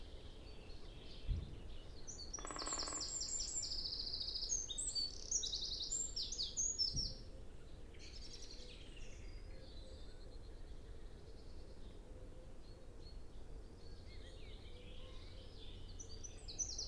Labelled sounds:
Great Spotted Woodpecker (Dendrocopos major)
- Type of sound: drumming
- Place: Ryedale District (near West Lutton), North Yorkshire, England, United Kingdom
- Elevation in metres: 110
- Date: 2016-03-06 07:31
- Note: Great spotted woodpecker drumming ... not filtered ... parabolic ... background noise